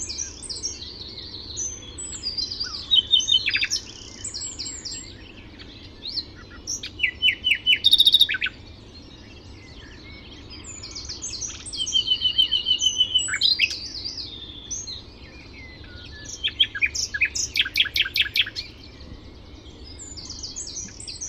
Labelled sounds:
Common Nightingale (Luscinia megarhynchos)
- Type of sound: song